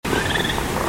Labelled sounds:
Northern Hawk-Owl (Surnia ulula)